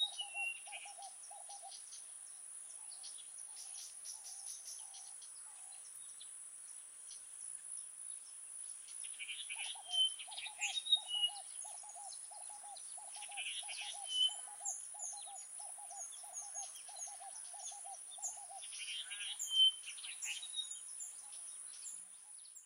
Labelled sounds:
Brown-throated Wattle-eye (Platysteira cyanea)
- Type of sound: song